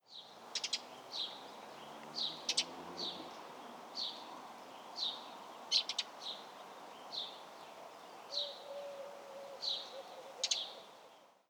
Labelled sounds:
Eurasian Tree Sparrow (Passer montanus)
- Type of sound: call
- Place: Albi, Tarn, Occitanie, France
- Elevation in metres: 180
- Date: 2020-04-09 14:00